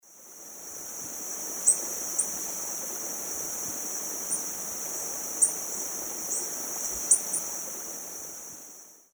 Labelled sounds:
Blue-and-black Tanager (Tangara vassorii)
- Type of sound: flight call
- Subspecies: vassorii
- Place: Pichincha: Pasochoa, Ecuador
- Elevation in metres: 2900